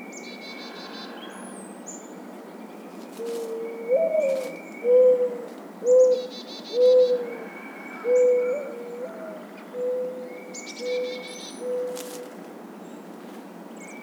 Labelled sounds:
Mourning Dove (Zenaida macroura)
- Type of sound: song